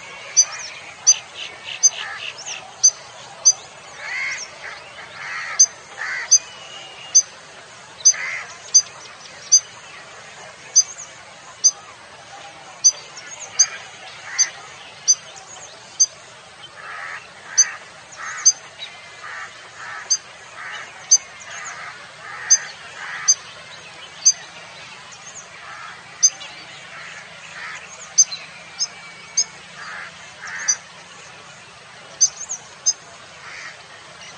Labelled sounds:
Broad-tailed Grassbird (Schoenicola platyurus)